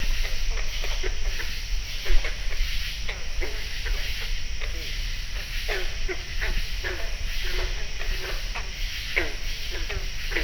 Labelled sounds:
Bronze Frog (Aquarana clamitans)
- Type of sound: advertisement call
- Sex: male
- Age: adult
- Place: Sal J. Prezioso Mountain Lakes Park, North Salem, Westchester County, New York, United States
- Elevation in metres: 240
- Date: 2021-08-06 21:00